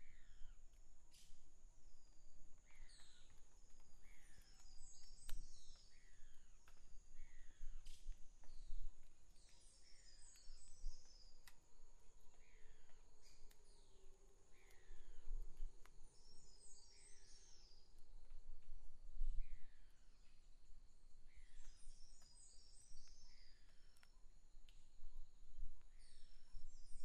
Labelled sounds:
Ochraceous Wren (Troglodytes ochraceus)
- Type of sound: song